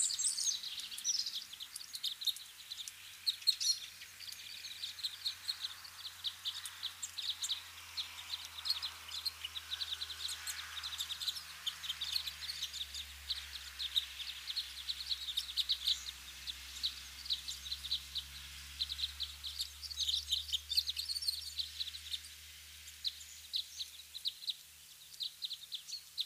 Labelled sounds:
Red Crossbill (Loxia curvirostra)